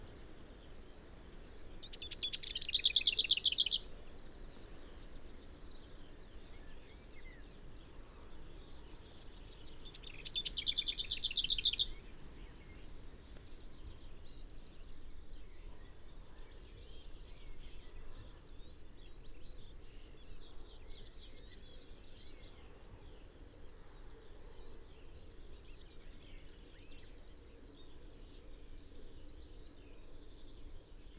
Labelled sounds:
Lesser Whitethroat (Curruca curruca)
- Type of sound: song
- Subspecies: curruca
- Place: Ryedale District (near Helperthorpe), North Yorkshire, England, United Kingdom
- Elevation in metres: 80
- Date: 2023-05-09 06:50